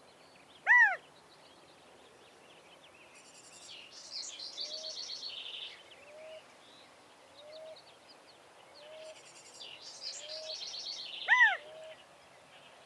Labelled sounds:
California Quail (Callipepla californica)
- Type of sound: call